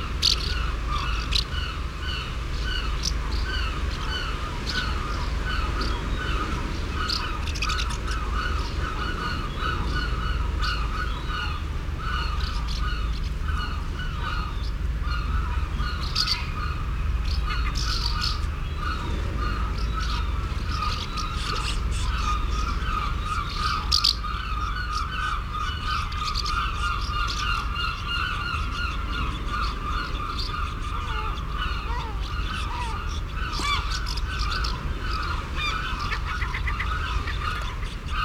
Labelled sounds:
Common House Martin (Delichon urbicum)